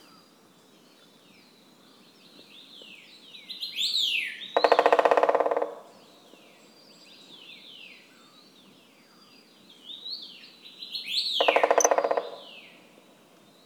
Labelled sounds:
White-backed Woodpecker (Dendrocopos leucotos)
- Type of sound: drumming
- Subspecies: insularis
- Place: Datong Township, Yilan County, Taiwan
- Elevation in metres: 1700
- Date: 2014-06-05 05:40